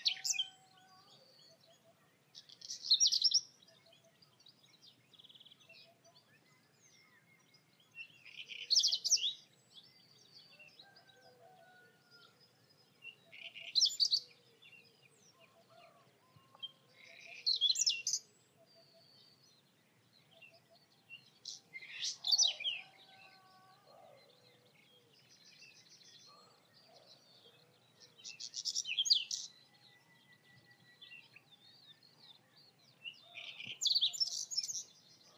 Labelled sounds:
Whinchat (Saxicola rubetra)
- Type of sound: song